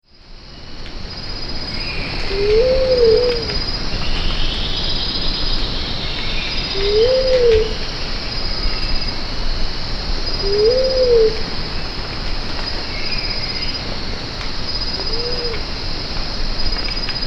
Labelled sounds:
Luzon Bleeding-heart (Gallicolumba luzonica)
- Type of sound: song
- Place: Hamut, Baliuag, Sierra Madre Mountains, Luzon, Philippines
- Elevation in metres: 1200